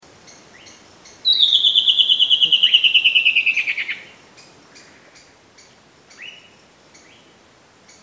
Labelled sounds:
White-bellied Antbird (Myrmeciza longipes)
- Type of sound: song
- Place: Karanambu Ranch, Guyana
- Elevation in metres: 90
- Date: 2014-01-24 07:00